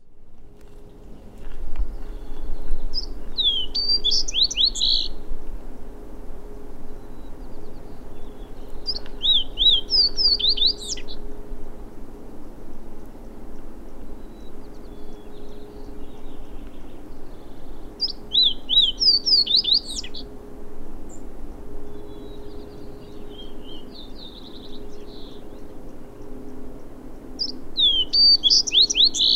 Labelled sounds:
Slate-colored Fox Sparrow (Passerella schistacea)
- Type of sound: song